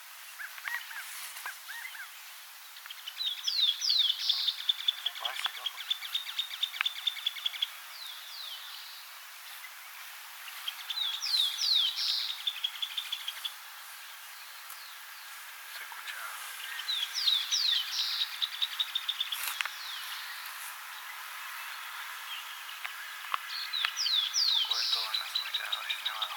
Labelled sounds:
Dusky-tailed Canastero (Pseudasthenes humicola)
- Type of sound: song
- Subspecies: humicola
- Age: adult
- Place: Tiltil, Chacabuco, Región Metropolitana, Chile
- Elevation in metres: 1400
- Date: 2023-11-09 08:30
- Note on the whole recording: Natural vocalizations from single individual